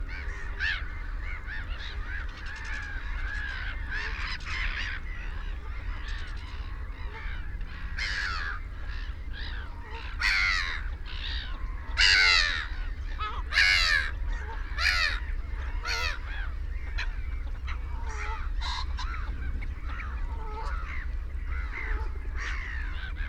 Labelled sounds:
Black-headed Gull (Chroicocephalus ridibundus)
- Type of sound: call
- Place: Suffolk Coastal District, Suffolk, England, United Kingdom
- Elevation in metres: 0
- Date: 2005-04-25 19:00